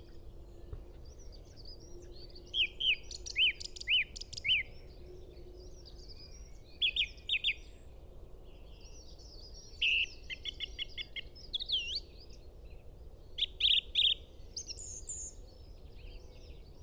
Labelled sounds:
Song Thrush (Turdus philomelos)
- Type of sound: song